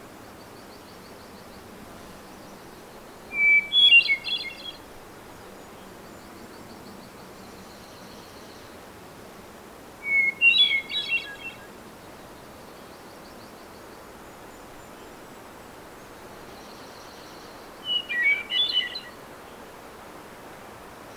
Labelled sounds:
Hermit Thrush (Catharus guttatus)
- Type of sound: song